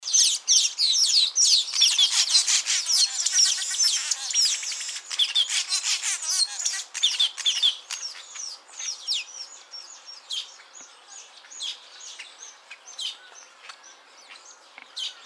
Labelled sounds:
Cape Weaver (Ploceus capensis)
- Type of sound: call, song
- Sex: male
- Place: Khwa-Itu reception, Swartland Local Municipality, West Coast DC, Western Cape, South Africa
- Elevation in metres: 190
- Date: 2019-10-20 11:08
- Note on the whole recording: Song and calls at a colony. Mostly males vocalising